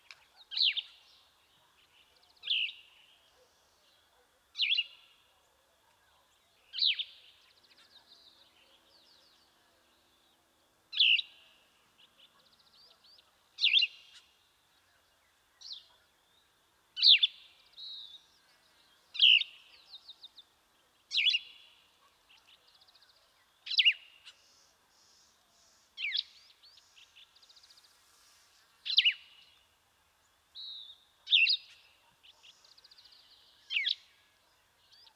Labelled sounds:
Plumbeous Vireo (Vireo plumbeus)
- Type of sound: song
- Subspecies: plumbeus
- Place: San Pablo Etla, San Pablo Etla, Oaxaca, Mexico
- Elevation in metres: 1900
- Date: 2021-04-16 08:00